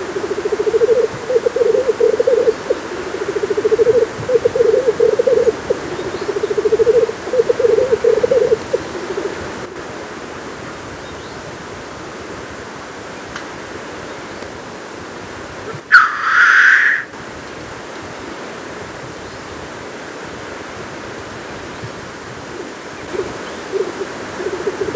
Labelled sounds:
Black Grouse (Lyrurus tetrix)